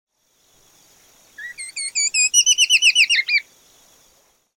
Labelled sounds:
Green-backed Becard (Pachyramphus viridis)
- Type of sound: song
- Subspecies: viridis
- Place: Estancia El Potrero, Gualeguaychu, Entre Rios, Argentina